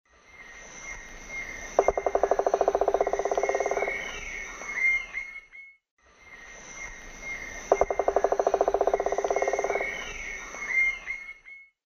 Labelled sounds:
Ringed Woodpecker (Celeus torquatus)
- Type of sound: drum
- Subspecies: occidentalis
- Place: Sucumbíos: 'Sacha Lodge', n bank Río Napo, Ecuador
- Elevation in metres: 220